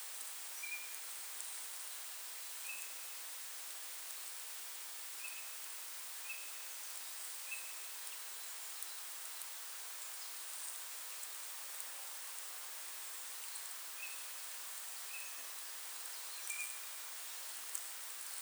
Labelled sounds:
Eurasian Teal (Anas crecca)
- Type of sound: call
- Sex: male
- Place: Échenans, Doubs, Bourgogne-Franche-Comté, France
- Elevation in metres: 340
- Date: 2019-02-08 16:44
- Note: 5 mâles et 3 femelles